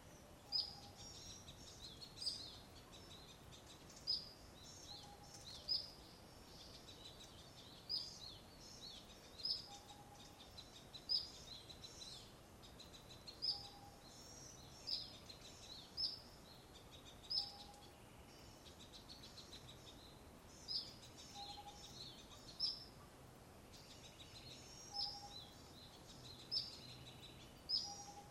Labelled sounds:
Cinnamon-chested Bee-eater (Merops oreobates)